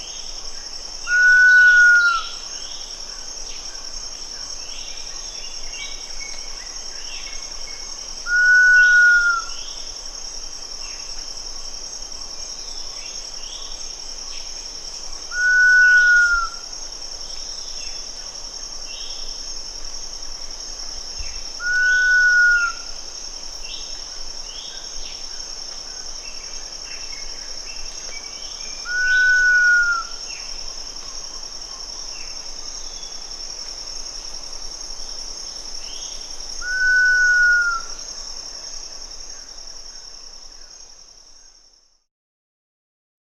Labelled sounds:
Giant Pitta (Hydrornis caeruleus)
- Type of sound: song